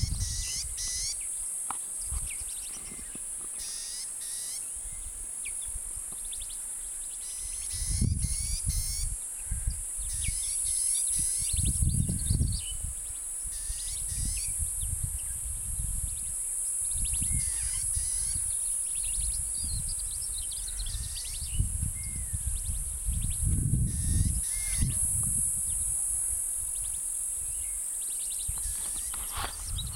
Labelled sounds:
Lazy Cisticola (Cisticola aberrans)
- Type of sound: call